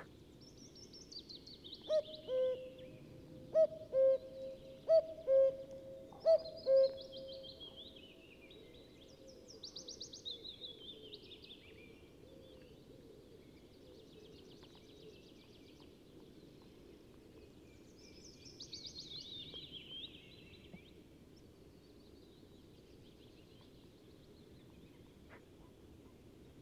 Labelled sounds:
Common Cuckoo (Cuculus canorus)